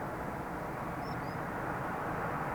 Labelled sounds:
Common Sandpiper (Actitis hypoleucos)
- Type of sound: nocturnal flight call
- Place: Lokeren, Oost-Vlaanderen, Vlaanderen, Belgium
- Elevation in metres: 10
- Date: 2020-07-23 02:00